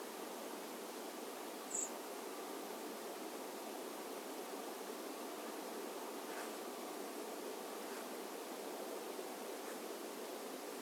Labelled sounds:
Common Blackbird (Turdus merula)